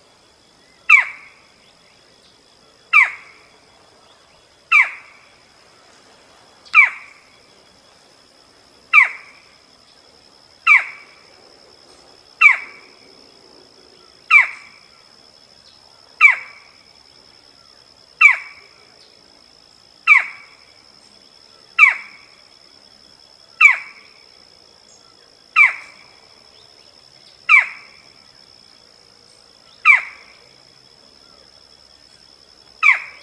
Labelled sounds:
Barred Forest Falcon (Micrastur ruficollis)